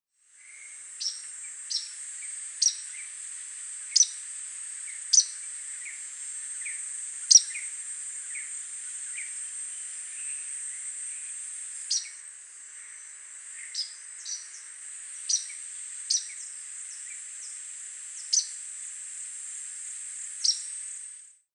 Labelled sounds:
Pied Kingfisher (Ceryle rudis)
- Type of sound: call
- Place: Popa Falls, Namibia
- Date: 2016-11-17 17:00